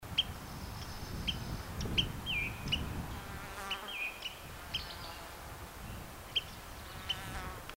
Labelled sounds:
Alder Flycatcher (Empidonax alnorum)
- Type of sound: call, song
- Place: Carver's Gap Parking area, Roan Mountain State Park, North Carolina, United States
- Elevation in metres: 1700
- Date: 2013-05-27 08:30